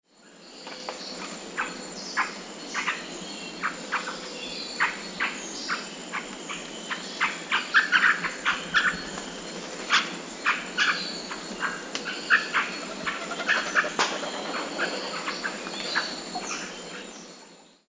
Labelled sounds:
Chestnut-headed Oropendola (Psarocolius wagleri)
- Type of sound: call
- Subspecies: ridgwayi
- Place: Esmeraldas: Playa de Oro, village and vicinity, Río Santiago, Ecuador
- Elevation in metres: 60
- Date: 1997-08-07
- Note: Moore et al. 2013: Bird Sounds of Ecuador DVD Group. Some intervals shortened